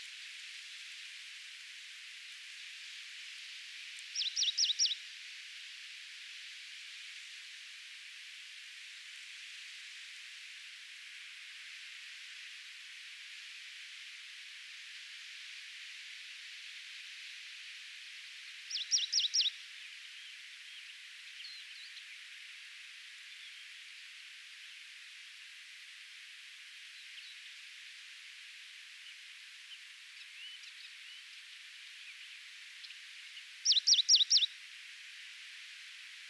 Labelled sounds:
Dusky Warbler (Phylloscopus fuscatus)
- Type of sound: song